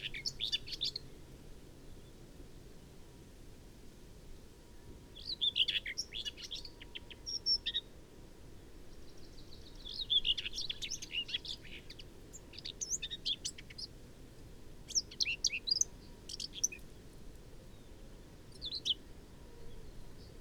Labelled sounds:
Common Whitethroat (Curruca communis)
- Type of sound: song